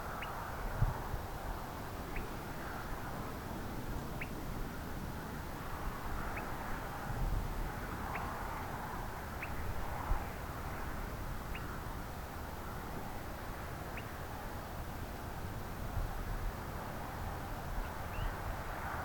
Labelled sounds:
Swainson's Thrush (Catharus ustulatus)